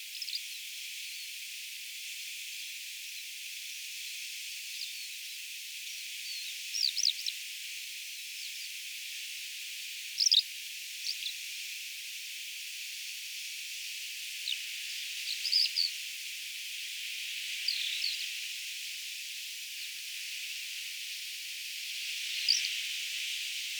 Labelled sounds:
Eurasian Skylark (Alauda arvensis)
- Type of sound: call
- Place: Gedser Odde, Gedser Point, most southern point of Scandinavia, Denmark
- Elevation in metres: 8
- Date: 2019-03-02 09:20